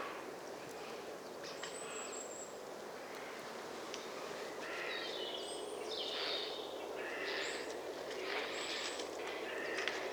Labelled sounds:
Eurasian Jay (Garrulus glandarius)